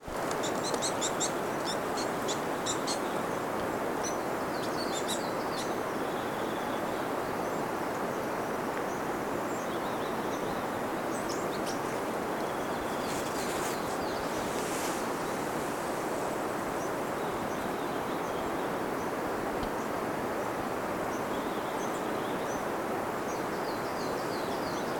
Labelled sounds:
Coal Tit (Periparus ater)
- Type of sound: call
- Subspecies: insularis
- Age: juvenile
- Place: Taiwan, Chiayi County, Taiwan Province
- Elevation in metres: 3100
- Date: 2011-05-21 08:55